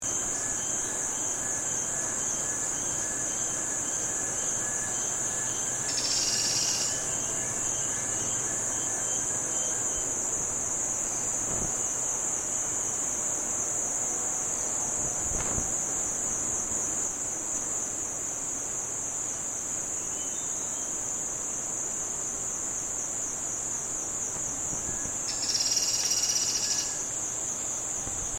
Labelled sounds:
Philippine Pygmy Woodpecker (Yungipicus maculatus)
- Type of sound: song
- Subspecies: menagei
- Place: Negros; Mt. Canlaon, Philippines
- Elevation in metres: 850
- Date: 2010-04-30
- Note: Previously published on AVoCet as AV10673. Certainty: 100%. ID determined by: not specifically indicated; recordist normally sees birds recorded and indicates if any question; distinctive in area. GPS: estimate from Google Earth. could be calls